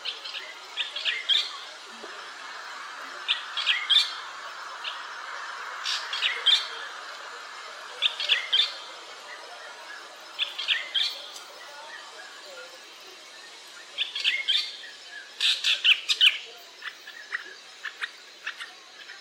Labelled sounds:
Fork-tailed Drongo (Dicrurus adsimilis)
- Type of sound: song